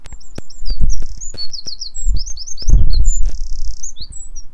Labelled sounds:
Eurasian Wren (Troglodytes troglodytes)
- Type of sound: song
- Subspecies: troglodytes
- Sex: male
- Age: adult
- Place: Sully, Vale of Glamorgan, Wales, United Kingdom
- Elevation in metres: 0
- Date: 2017-06-29 12:30